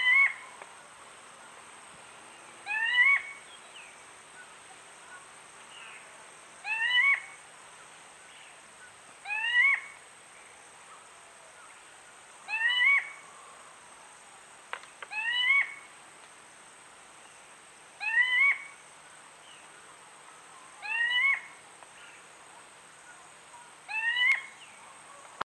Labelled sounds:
Spectacled Thrush (Turdus nudigenis)